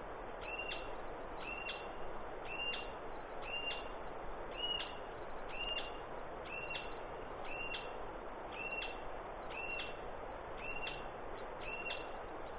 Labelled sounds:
Bluish-fronted Jacamar (Galbula cyanescens)
- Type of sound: call